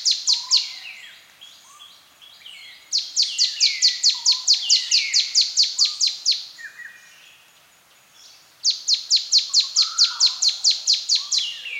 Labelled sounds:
Rufescent Prinia (Prinia rufescens)
- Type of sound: call